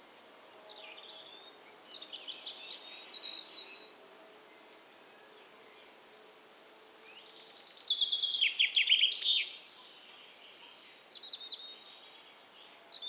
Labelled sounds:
Common Chaffinch (Fringilla coelebs)
- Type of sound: song